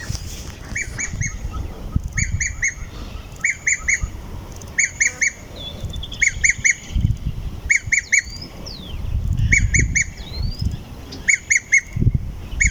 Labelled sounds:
Dark Chanting Goshawk (Melierax metabates)
- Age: adult
- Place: University Campus, Maiduguri, Borno, Nigeria
- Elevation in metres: 340
- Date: 2020-09-17 11:30
- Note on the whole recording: XC589161 also came from same tree canopy within 5 minutes. Bird on a apple-ring acacia (Faidherbia albida). This is a native deciduous legume tree that is currently sprouting new green leaves. Bird making intermitent vocalization. Approximately 2-3 minutes after one of these vocalizations a raptor was seen diving into the ground vegetation where it stayed for a few seconds then went back up to the branch with a lizard in its claws